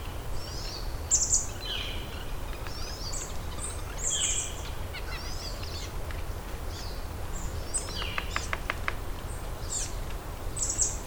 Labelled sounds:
Chestnut-backed Chickadee (Poecile rufescens)
- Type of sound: call